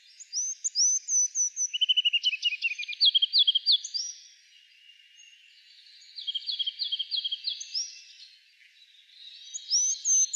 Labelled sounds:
Ruby-crowned Kinglet (Corthylio calendula)
- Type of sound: song